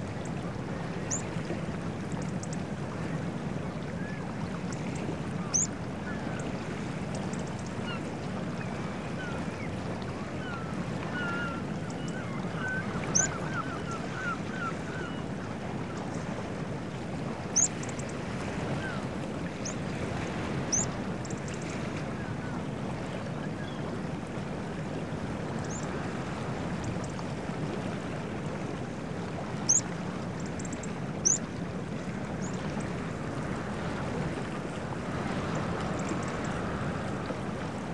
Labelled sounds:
European Rock Pipit (Anthus petrosus)
- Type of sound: flight call